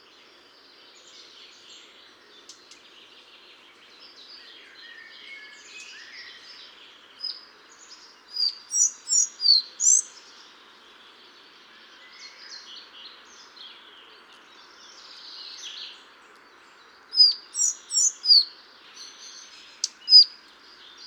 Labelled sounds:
Collared Flycatcher (Ficedula albicollis)